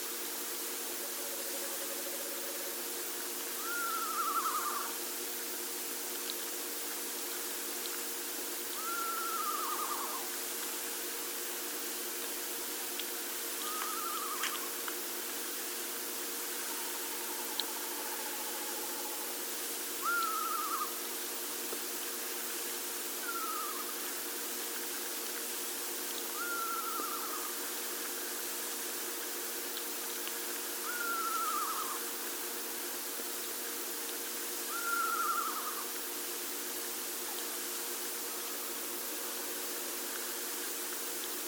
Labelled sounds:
Eastern Screech Owl (Megascops asio)
- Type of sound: song